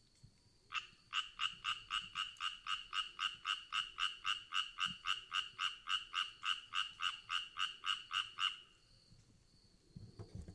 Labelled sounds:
Common Tree Frog (Hyla arborea)
- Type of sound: territorial call